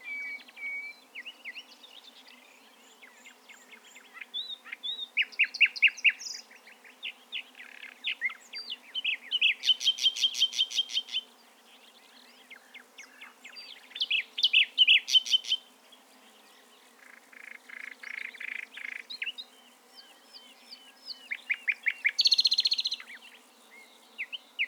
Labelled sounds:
Common Nightingale (Luscinia megarhynchos)
- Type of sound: song